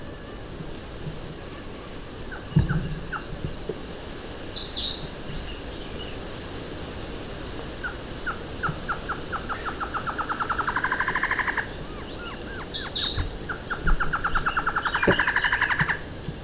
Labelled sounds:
Black-headed Trogon (Trogon melanocephalus)
- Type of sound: song